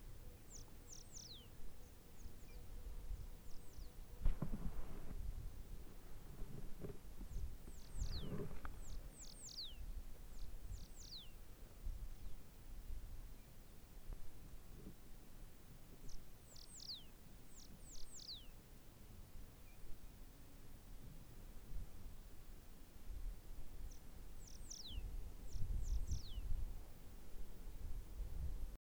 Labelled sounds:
Band-tailed Sierra Finch (Porphyrospiza alaudina)
- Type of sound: Song